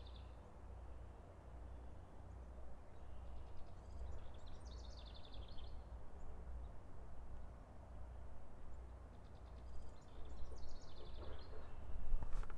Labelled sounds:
House Wren (Troglodytes aedon)
- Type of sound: song